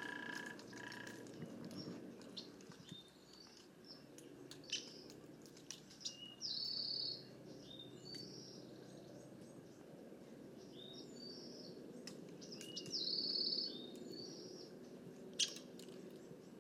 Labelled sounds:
Ladder-backed Woodpecker (Dryobates scalaris)